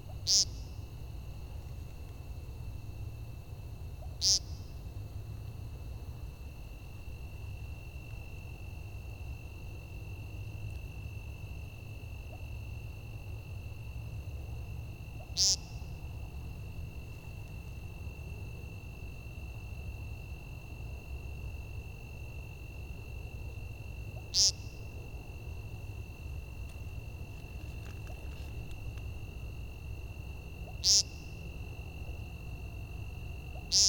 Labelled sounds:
American Woodcock (Scolopax minor)
- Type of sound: call